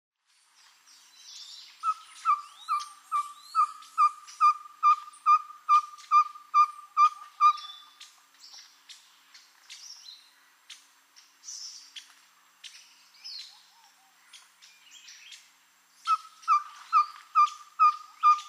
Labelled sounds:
Ferruginous Pygmy Owl (Glaucidium brasilianum)